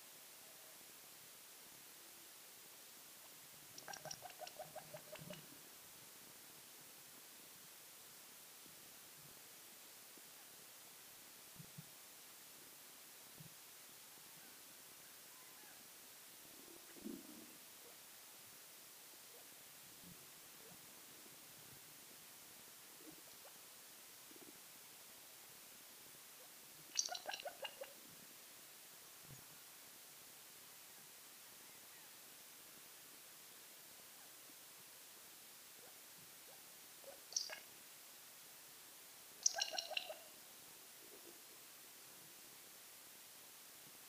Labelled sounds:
California Quail (Callipepla californica)